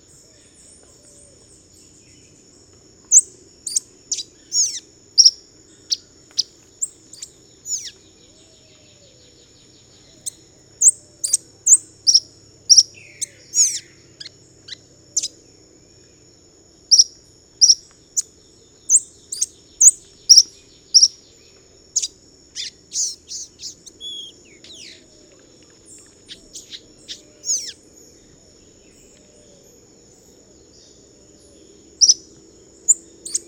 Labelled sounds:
Scaly-breasted Hummingbird (Phaeochroa cuvierii)
- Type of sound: song